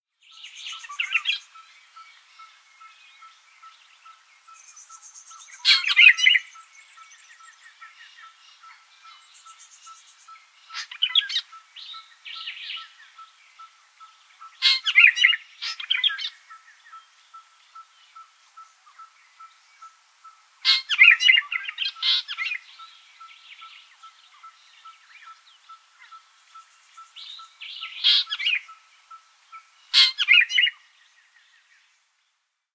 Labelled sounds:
Black-bellied Starling (Notopholia corusca)
- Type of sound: song
- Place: Kowie River valley, Bathurst District, Eastern Cape, South Africa
- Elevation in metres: 100
- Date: 2018-10-04 08:09